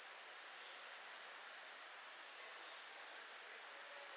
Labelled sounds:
Common Blackbird (Turdus merula)
- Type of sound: nocturnal flight call
- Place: Plaça Vila VNG - Catalunya, Spain
- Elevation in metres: 20
- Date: 2022-11-27 01:50